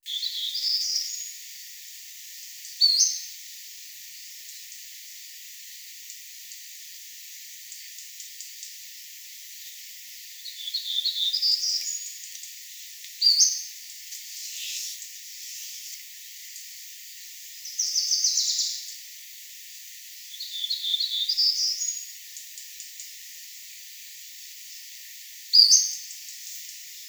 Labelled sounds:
Pacific-slope Flycatcher (Empidonax difficilis)
- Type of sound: song
- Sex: male
- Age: adult
- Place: Elk Creek Lane Bridge, Gravelford, Coos County, Oregon, United States
- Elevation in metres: 20
- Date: 2021-04-27 13:30